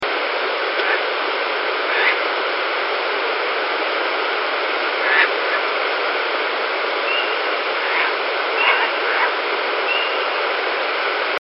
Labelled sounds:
Caspian Tern (Hydroprogne caspia)
- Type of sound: flight call, nocturnal flight call
- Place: United States Caroline New York Nocturnal Flight Call Recording Station, United States
- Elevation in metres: 420
- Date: 2013-04-10 00:00
- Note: Nocturnal Flight Call recording made between midnight and 5 AM. There were at least two birds